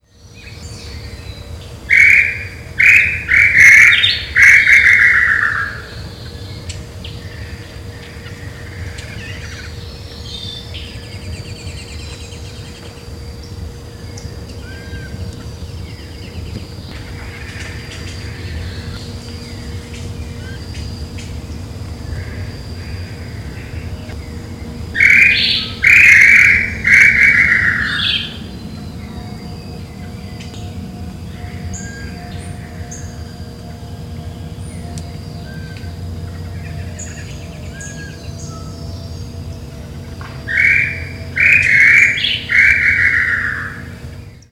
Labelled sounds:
Tataupa Tinamou (Crypturellus tataupa)
- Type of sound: song
- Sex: male
- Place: Serra da Cantareira State Park. São Paulo, Brazil
- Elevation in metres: 800
- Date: 2004-10-30 11:00